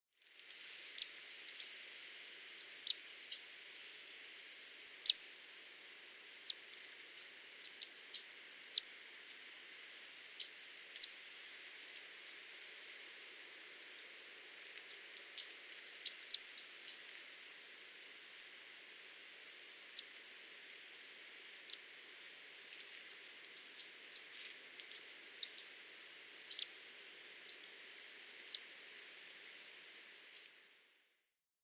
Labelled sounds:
Swamp Sparrow (Melospiza georgiana)
- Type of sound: call
- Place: Chincoteague National Wildlife Refuge, Accomack County, Virginia, United States
- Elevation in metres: 0
- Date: 2017-10-23 12:30